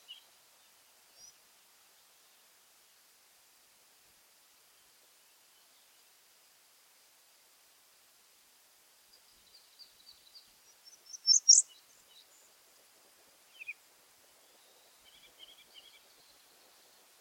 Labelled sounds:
Semicollared Flycatcher (Ficedula semitorquata)
- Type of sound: song